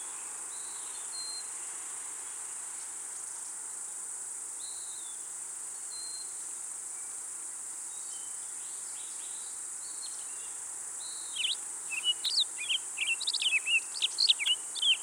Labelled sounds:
Townsend's Solitaire (Myadestes townsendi)
- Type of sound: song